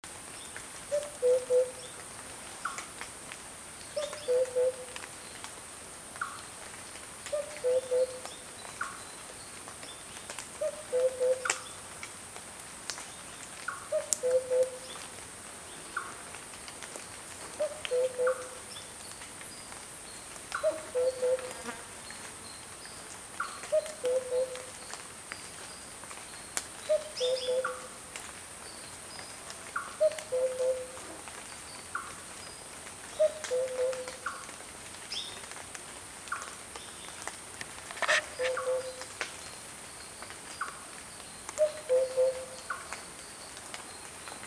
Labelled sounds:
Sunda Cuckoo (Cuculus lepidus)
- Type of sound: song
- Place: Kaligua, Kabupaten Brebes, Jawa Tengah, Indonesia
- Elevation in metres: 1500
- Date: 2016-09-16 13:00